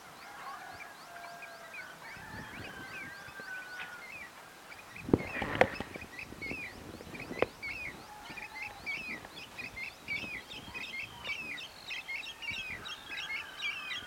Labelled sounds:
Finsch's Francolin (Scleroptila finschi)
- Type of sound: duet
- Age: adult
- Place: Ussoke (near Kanjonde), Londuimbali, Huambo Province, Angola
- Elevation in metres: 1900
- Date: 2018-05-16 07:00
- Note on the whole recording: A covey on a rocky outcrop in grassland. Two coveys were calling. The one closest to me was initially silent but then started calling towards the end of this recording